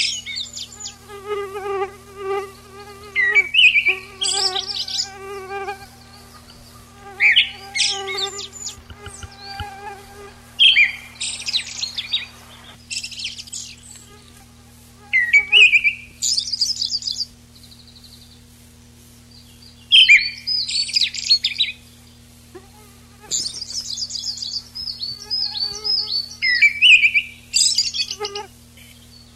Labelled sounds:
Eyebrowed Thrush (Turdus obscurus)
- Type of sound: song